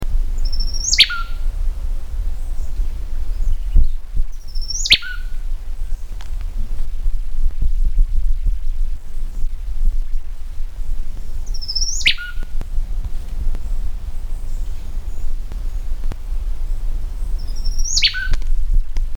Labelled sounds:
Bay Wren (Cantorchilus nigricapillus)
- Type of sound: song
- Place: Mindo, Pichincha, Ecuador
- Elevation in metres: 1300
- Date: 2003-02-25 9:45